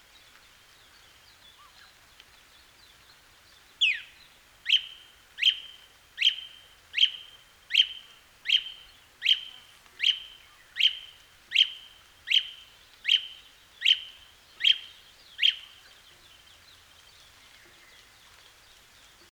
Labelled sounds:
Lesser Honeyguide (Indicator minor)
- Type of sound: song